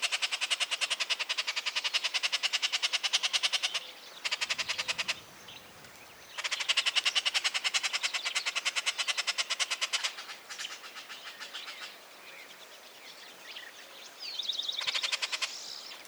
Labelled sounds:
Bullock's Oriole (Icterus bullockii)
- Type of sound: rattle